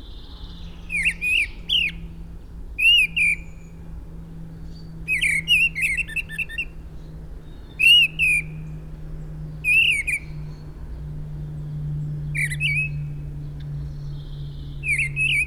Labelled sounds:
Mistle Thrush (Turdus viscivorus)
- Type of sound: song